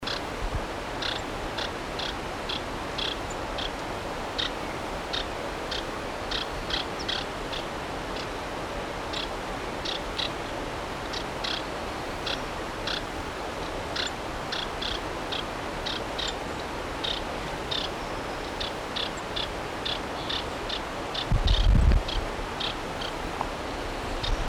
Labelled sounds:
Azara's Spinetail (Synallaxis azarae)
- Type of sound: Song
- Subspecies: media
- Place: Finca La Carbonera (canon del rio Toche), Tolima, Colombia
- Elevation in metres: 2900
- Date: 1998-09-28 07:11